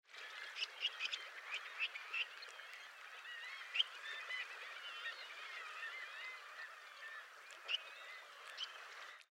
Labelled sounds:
Purple Sandpiper (Calidris maritima)
- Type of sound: call
- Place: Westfjords Region, Iceland
- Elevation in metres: 0
- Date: 2017-08-05 19:00